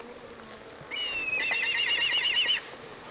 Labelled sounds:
Black Kite (Milvus migrans)
- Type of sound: call
- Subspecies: lineatus
- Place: Urdgol, Chandmani, Khovd, Mongolia
- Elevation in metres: 1700
- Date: 2022-08-30 09:00